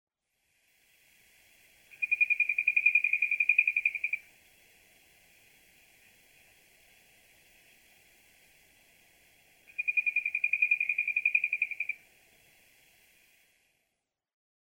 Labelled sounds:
Olive-crowned Crescentchest (Melanopareia maximiliani)
- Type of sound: song
- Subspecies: pallida
- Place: Reserva El Bagual, Formosa, Argentina
- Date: 2006-06-14